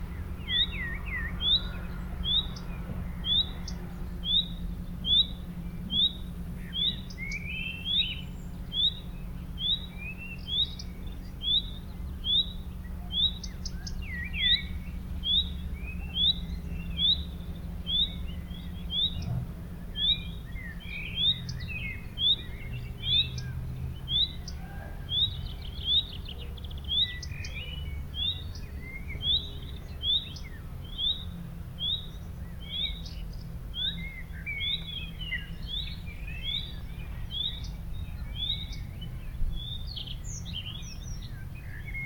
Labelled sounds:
Common Redstart (Phoenicurus phoenicurus)
- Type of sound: alarm call
- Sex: male
- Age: adult
- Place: Brenzone (near Brenzone sul Garda), Provincia di Verona, Veneto, Italy
- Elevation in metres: 160
- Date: 2022-06-04 20:00